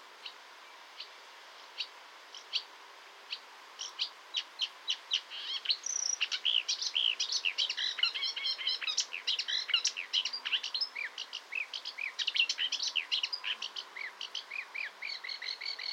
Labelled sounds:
Marsh Warbler (Acrocephalus palustris)
- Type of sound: imitation